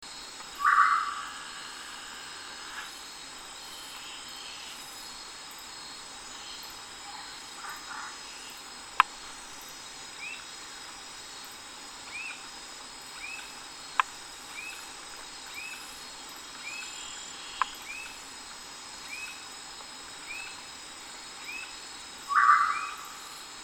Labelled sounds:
Black-capped Tinamou (Crypturellus atrocapillus)
- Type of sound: song
- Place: Purus River, Boca do Acre, State of Amazonas, Brazil
- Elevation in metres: 150
- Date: 2016-05-20 06:30
- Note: FCF01662- Fonoteca Casa da Floresta